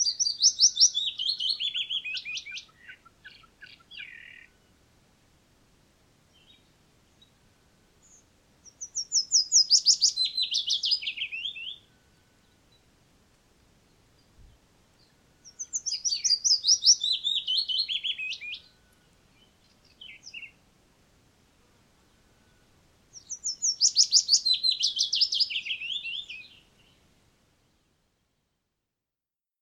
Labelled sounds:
Willow Warbler (Phylloscopus trochilus)
- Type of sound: song